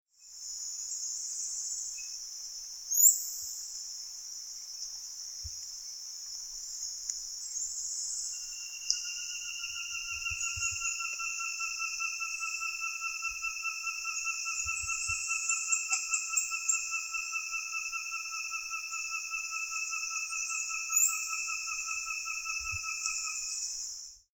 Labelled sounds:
Orange-breasted Fruiteater (Pipreola jucunda)
- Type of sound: call
- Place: PN Tatamá, Montezuma trail near Pueblo Rico, Risaralda, Colombia
- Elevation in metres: 1600
- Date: 2009-12-31 09:00